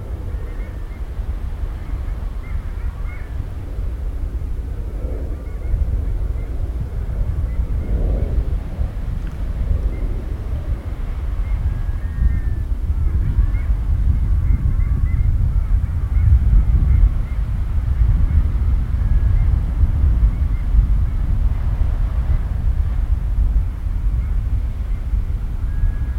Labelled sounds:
Black Scoter (Melanitta americana)
- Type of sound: song